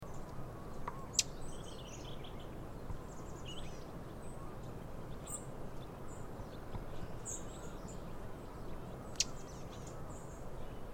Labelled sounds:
Lincoln's Sparrow (Melospiza lincolnii)